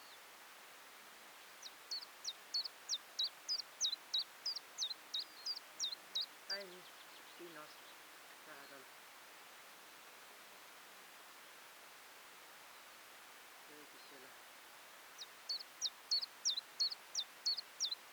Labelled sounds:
Common Chiffchaff (Phylloscopus collybita)
- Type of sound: song